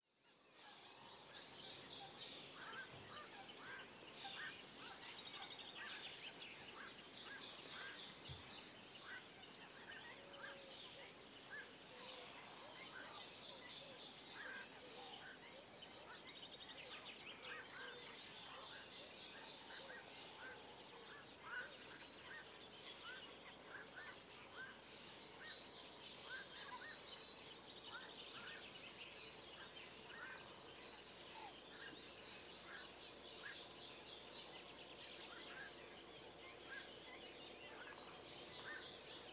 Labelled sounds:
Black-crowned Night Heron (Nycticorax nycticorax)
- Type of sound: flight call
- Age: adult
- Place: Paul do Boquilobo, Golegã, Santarém District, Portugal
- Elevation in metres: 20
- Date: 2021-05-15 06:00